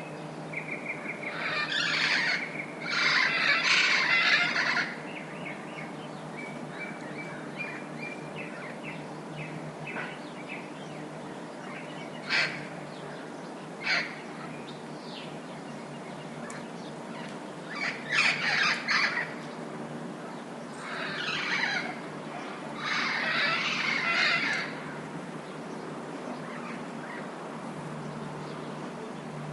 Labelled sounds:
Red-crowned Amazon (Amazona viridigenalis)
- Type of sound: call